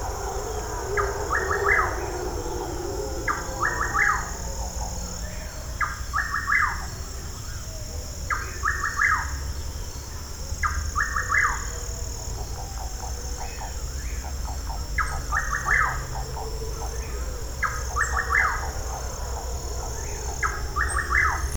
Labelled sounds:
Rufous Nightjar (Antrostomus rufus)